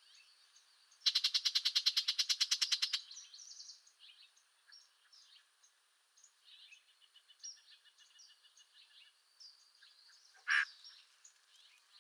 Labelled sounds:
Yellow-breasted Chat (Icteria virens)
- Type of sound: song